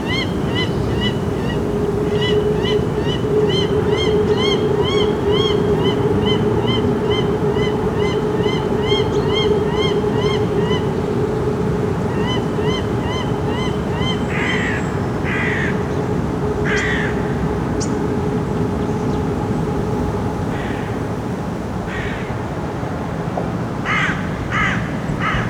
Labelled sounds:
Tawny Owl (Strix aluco)
- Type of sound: alarm call
- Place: Berlin, Germany
- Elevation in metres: 40
- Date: 2019-11-28 08:50
- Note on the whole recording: The first call might be a tawny owl alarm call. I did not see the owl, but I saw a female goshawk perched on a pine tree. Several agitated crows. Goshawk flew over to another tree, followed by the crows. Goshawk kek-kek-kek-call at 0:56. The goshawk paused for a few seconds then flew across the street. Urban area, traffic noise. 120 m distance. Directional microphone, wind shield, no filter